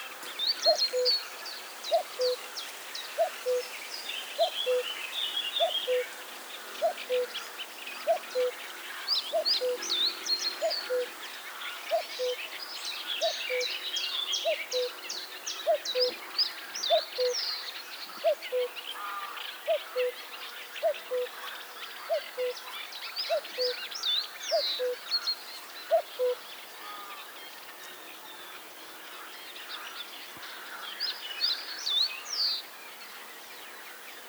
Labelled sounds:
Common Cuckoo (Cuculus canorus)
- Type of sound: song
- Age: adult
- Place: Zellsee Süd (near Wessobrunn), Weilheim-Schongau, Upper Bavaria, Bavaria, Germany
- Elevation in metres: 600
- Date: 2021-05-30 09:51